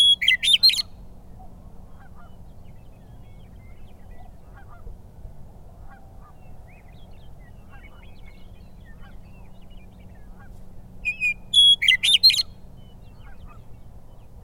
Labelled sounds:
Western Meadowlark (Sturnella neglecta)
- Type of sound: song